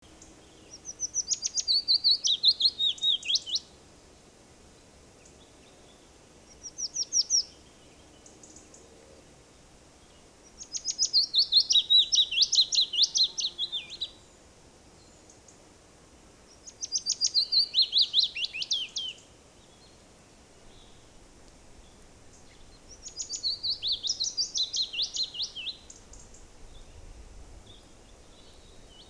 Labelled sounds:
Willow Warbler (Phylloscopus trochilus)
- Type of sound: song
- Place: Rotlia Stange, County of Hedmark, Norway
- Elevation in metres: 220
- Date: 2012-04-30